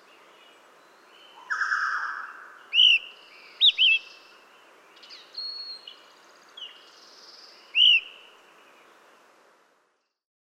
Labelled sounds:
Austral Thrush (Turdus falcklandii)
- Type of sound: song